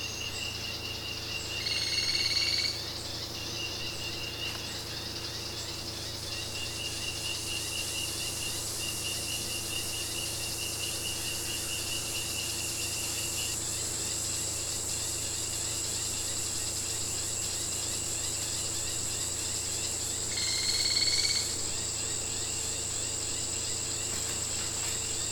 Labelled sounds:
Gabon Woodpecker (Dendropicos gabonensis)
- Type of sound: call